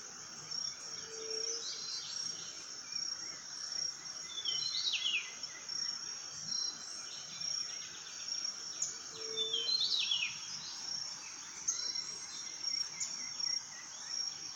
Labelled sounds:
Rufous-breasted Wren (Pheugopedius rutilus)
- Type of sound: song